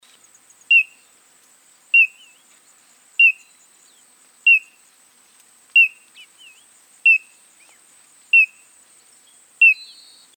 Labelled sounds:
Collared Crescentchest (Melanopareia torquata)
- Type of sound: song
- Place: 150km west of Correntina, BA, Brazil
- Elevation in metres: 450
- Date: 2002-02-07 17:18
- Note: Cerrado with scattered bushes